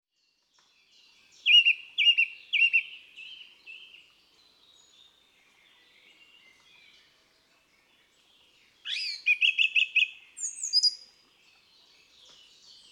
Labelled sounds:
Song Thrush (Turdus philomelos)
- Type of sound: song
- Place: Caloire, Loire, Rhone-Alpes, France
- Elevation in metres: 420
- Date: 1998-05-24 08:00
- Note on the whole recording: on top of a small tree just above the fog